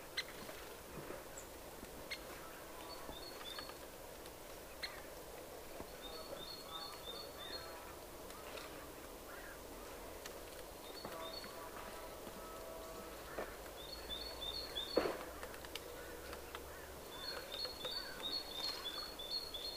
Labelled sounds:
Lesser Spotted Woodpecker (Dryobates minor)
- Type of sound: call